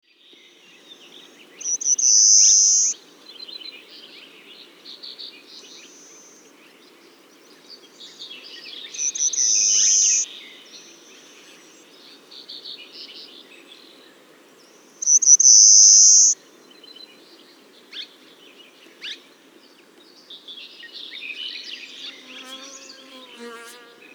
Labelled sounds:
Pale Rockfinch (Carpospiza brachydactyla)
- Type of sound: song
- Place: Akçakent, Nizip, Gaziantep, Turkey
- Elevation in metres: 500
- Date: 2000-05-07 14:00